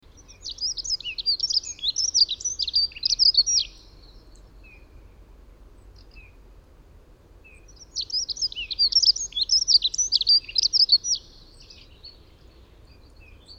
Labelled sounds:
Dunnock (Prunella modularis)
- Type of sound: song
- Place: Brumunddal, Langodden, Furnesfjorden, Norway
- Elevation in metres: 150
- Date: 2012-06-21